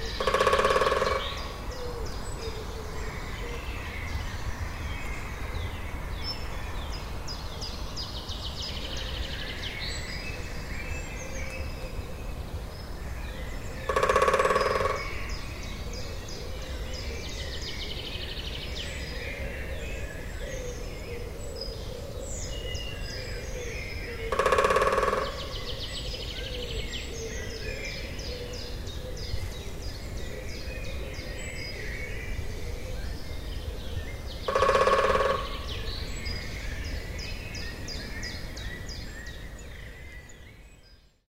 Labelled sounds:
Great Spotted Woodpecker (Dendrocopos major)
- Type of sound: drumming